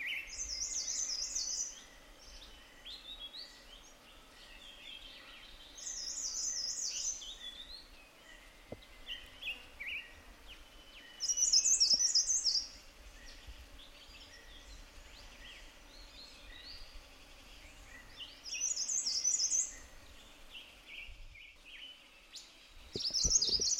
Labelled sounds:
Davison's Leaf Warbler (Phylloscopus intensior)
- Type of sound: song